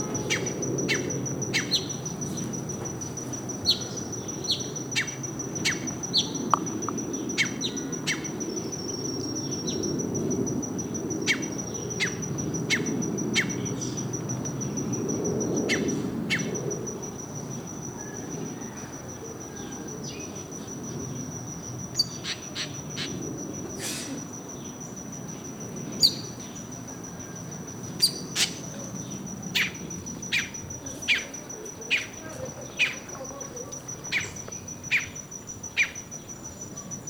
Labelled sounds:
Northern Puffback (Dryoscopus gambensis)
- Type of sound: call
- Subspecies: gambensis
- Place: Gwarimpa, Abuja Municipal Area Council, Federal Capital Territory, Nigeria
- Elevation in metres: 460
- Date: 2022-09-20 16:00